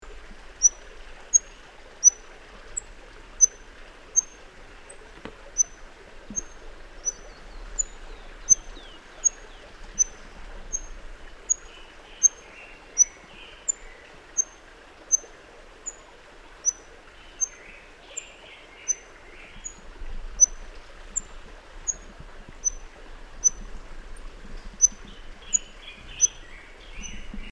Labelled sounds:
Blue-throated Mountaingem (Lampornis clemenciae)
- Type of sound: call, song
- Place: Cave Creek, Cochise Co., Arizona, United States
- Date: 2009-05-23 05:20
- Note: given from a low perch along the creek